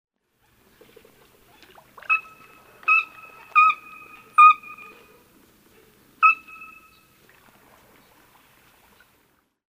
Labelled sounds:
Sora (Porzana carolina)
- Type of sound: call
- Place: Peña Blanca Lake, Arizona, United States
- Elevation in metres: 1200
- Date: 2017-12-27 07:43
- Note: in cattails